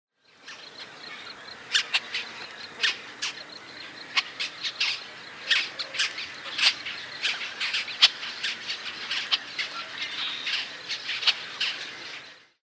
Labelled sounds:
Tricolored Blackbird (Agelaius tricolor)
- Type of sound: call
- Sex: female
- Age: juvenile
- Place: Jacumba Hot Springs, pond and marsh, San Diego County, California, United States
- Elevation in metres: 850
- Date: 2015-04-19 10:18
- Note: a female with the shorter and lower calls with full-grown juvenile (with higher squeaky calls) in bushes near colony, many more juveniles heard in background, a Red-winged Blackbird is heard faintly singing in background, Tricolored Blackbirds far outnumbered Red-winged Blackbirds in colony. all blackbirds in bushed were Tricolored